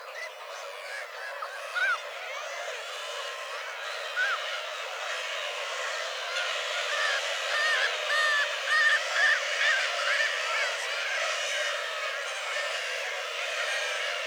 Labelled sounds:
Slender-billed Gull (Chroicocephalus genei)
- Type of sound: call
- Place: Arrondissement de Montpellier (near Lansargues), Hérault, Occitanie, France
- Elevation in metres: 0
- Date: 2023-05-27 11:30
- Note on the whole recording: calls from a large colony